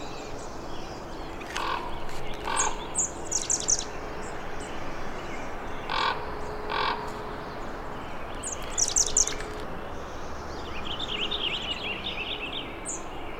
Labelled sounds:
Chestnut-backed Chickadee (Poecile rufescens)
- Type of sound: Recorded on a Marantz PMD661 recorder using a Sennheiser ME66 microphone. playback-used:no